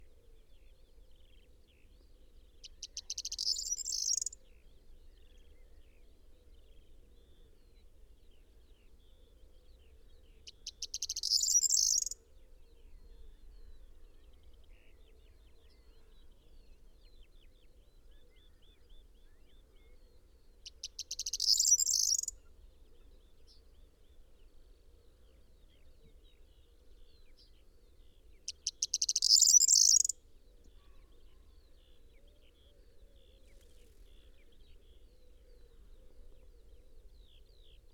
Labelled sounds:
Corn Bunting (Emberiza calandra)
- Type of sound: song
- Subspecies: calandra
- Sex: male
- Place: Ryedale District (near Helperthorpe), North Yorkshire, England, United Kingdom
- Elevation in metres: 90
- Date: 2015-05-26 06:01